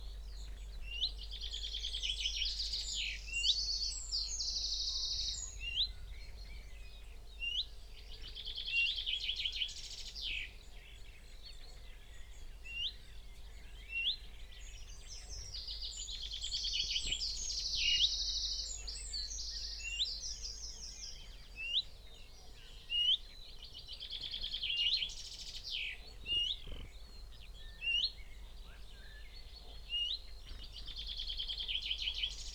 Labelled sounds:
Willow Warbler (Phylloscopus trochilus)
- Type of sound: begging call, call, song
- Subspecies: trochilus
- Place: Ryedale District, (near Weaverthorpe), North Yorkshire, England, United Kingdom
- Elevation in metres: 130
- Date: 2023-06-05 05:45